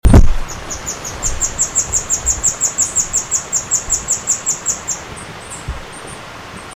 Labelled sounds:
Rusty-winged Barbtail (Premnornis guttuliger)
- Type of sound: song
- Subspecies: guttuliger
- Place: Bellavista, Pichincha, Ecuador
- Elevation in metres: 2200
- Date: 2008-07-20 11:30